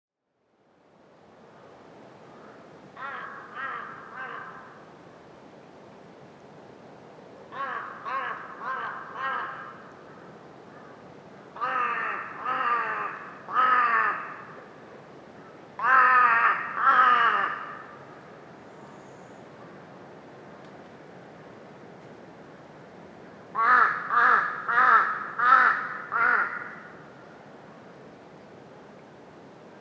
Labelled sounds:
Large-billed Crow (Corvus macrorhynchos)
- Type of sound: call
- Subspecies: intermedius
- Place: near Mangengoth, Helambu region, Nepal
- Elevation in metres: 3300
- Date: 2023-03-09 09:30